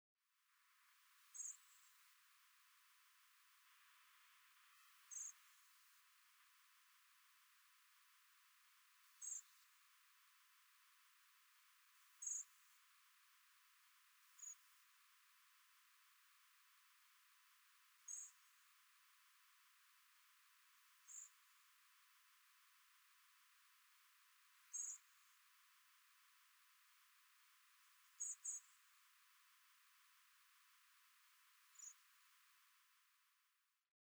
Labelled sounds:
Common Blackbird (Turdus merula)
- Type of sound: call, flight call
- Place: Groesbeek, Groesbeek, Gelderland, Netherlands
- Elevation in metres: 20
- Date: 2013-10-05 08:00